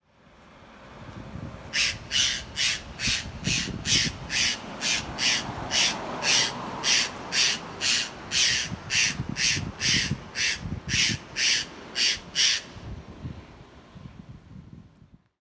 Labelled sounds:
White-throated Magpie-Jay (Calocitta formosa)
- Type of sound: call
- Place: Monteverde, Puntarenas Province, Costa Rica
- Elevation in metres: 1400
- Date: 2021-11-27 16:40